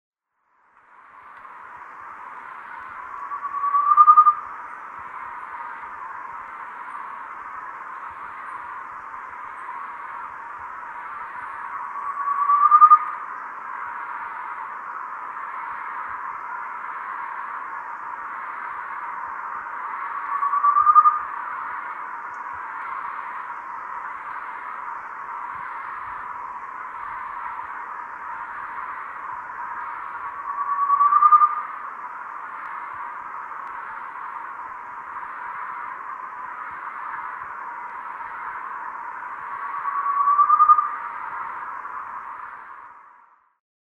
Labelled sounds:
Grey-naped Antpitta (Grallaria griseonucha)
- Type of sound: song
- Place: Páramo del Zumbador, Tachira, Venezuela
- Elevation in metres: 2500
- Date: 1996-12-17 09:00
- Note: ID certainty 100%. (Archiv. tape 48 side A track 44 seq. A)